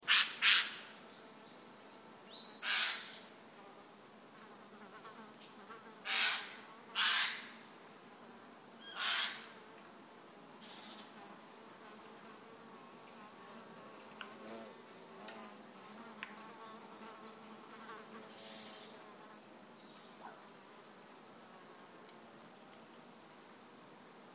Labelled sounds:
Eurasian Jay (Garrulus glandarius)
- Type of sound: call
- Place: Serranía de Ronda (near Parauta), Málaga, Andalucía, Spain
- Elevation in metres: 1100
- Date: 2015-11-13 13:00